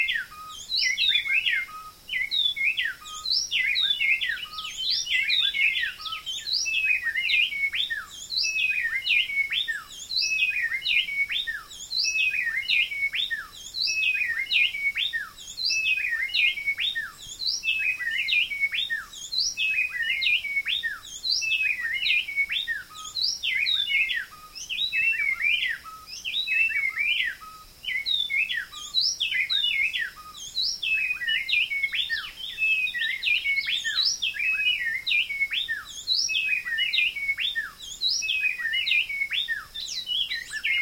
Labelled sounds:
Sooty-headed Wren (Pheugopedius spadix)
- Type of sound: song
- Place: Otanche, Boyacá, Otanche, La Ye, Serranía de las Quinchas, Colombia
- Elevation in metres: 1450
- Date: 2006-01-07 7:37